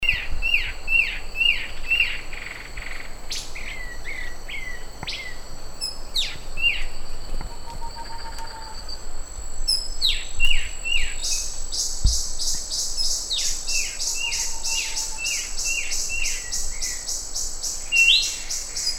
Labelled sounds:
Ferruginous Babbler (Pellorneum bicolor)
- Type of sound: call
- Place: Ulu Mudah, Kedah (nr Earth Lodge), Malaysia
- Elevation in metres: 130
- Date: 2011-11-13 10:05
- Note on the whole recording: various calls from a pair. Same birds as in XC96032